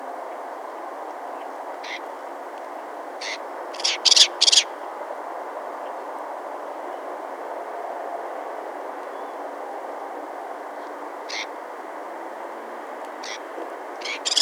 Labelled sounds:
Great Spotted Cuckoo (Clamator glandarius)
- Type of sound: call
- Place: Aix-en-Provence, Bouches-du-Rhône, Provence-Alpes-Côte d'Azur, France
- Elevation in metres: 110
- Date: 2021-04-14 18:00